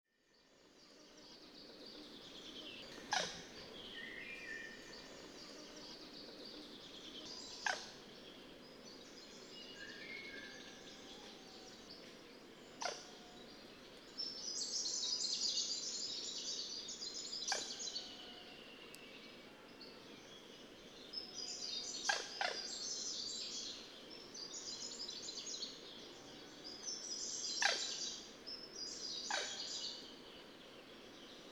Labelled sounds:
Blue Coua (Coua caerulea)
- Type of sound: call
- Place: Toamasina Province; Andasibe-Mantadia National Park, Mantadia, Madagascar
- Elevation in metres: 950
- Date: 2015-10-27 11:27